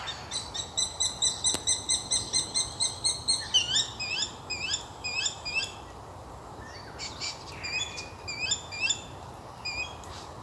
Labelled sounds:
Brown Goshawk (Accipiter fasciatus)
- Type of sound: call
- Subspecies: fasciatus
- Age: adult
- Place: Aspley, Brisbane City, Queensland, Australia
- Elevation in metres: 30
- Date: 2020-10-03 09:36